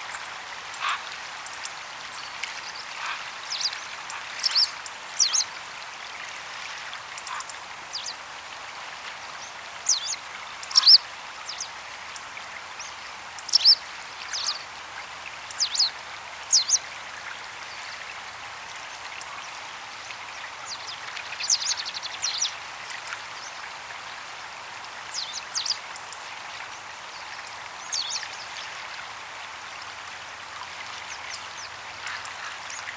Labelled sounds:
White Wagtail (Motacilla alba)
- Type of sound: call